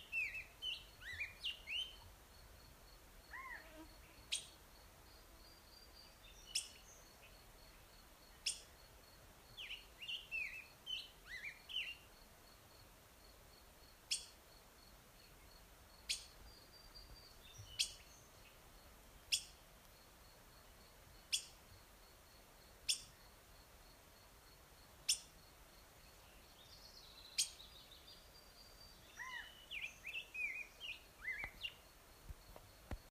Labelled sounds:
Black-headed Grosbeak (Pheucticus melanocephalus)